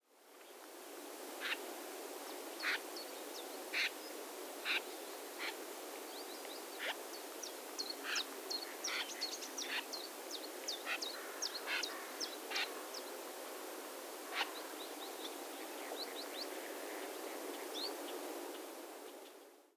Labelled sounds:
Common Snipe (Gallinago gallinago)
- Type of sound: flight call
- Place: Rheindelta: Neuer Rhein Mündung, Lagune, Hard, Vorarlberg, Austria
- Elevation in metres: 400
- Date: 2022-09-21 09:30